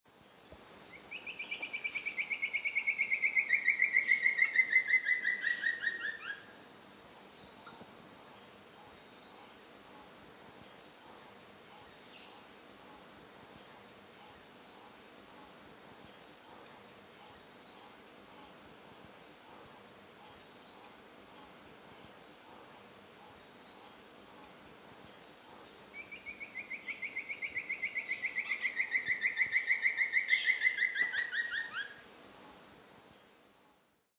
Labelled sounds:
Ivory-billed Woodcreeper (Xiphorhynchus flavigaster)
- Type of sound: song
- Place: Volcón Casita, Nicaragua
- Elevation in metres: 200
- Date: 2005-03-28 09:00